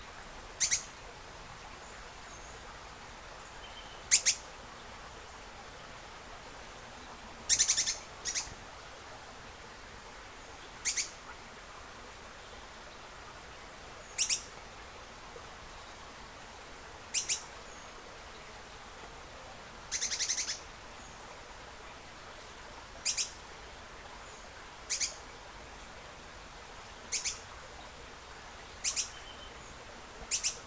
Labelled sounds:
White-throated Spadebill (Platyrinchus mystaceus)
- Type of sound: song
- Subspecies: mystaceus
- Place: Reserva Biológica do Aguaí, Nova Veneza, Santa Catarina, Brazil
- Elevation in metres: 320
- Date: 2013-05-17 09:30